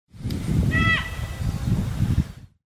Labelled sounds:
Great Horned Owl (Bubo virginianus)
- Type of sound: alarm call
- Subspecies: nacurutu
- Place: Padre Diego, Iribarren, Lara, Venezuela
- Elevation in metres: 850
- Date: 2015-12-13 15:30